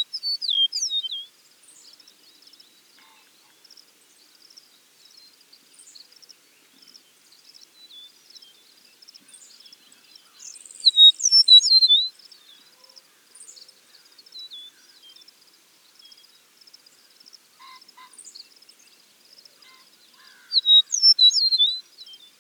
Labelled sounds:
Eastern Meadowlark (Sturnella magna)
- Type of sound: song